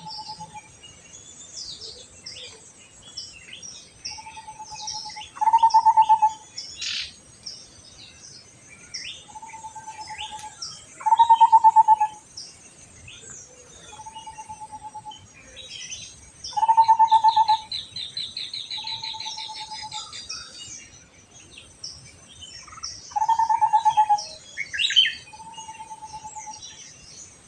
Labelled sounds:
Indian Scimitar Babbler (Pomatorhinus horsfieldii)
- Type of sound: call